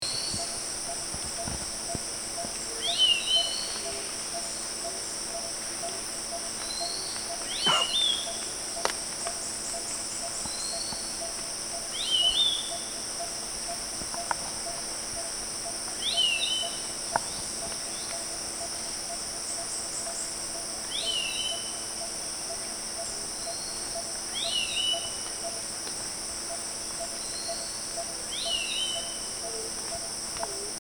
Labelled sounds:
Yellow-wattled Bulbul (Poliolophus urostictus)
- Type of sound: song
- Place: Mindanao; Zamboanga Watershed, Japa, Philippines
- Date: 2009-12-12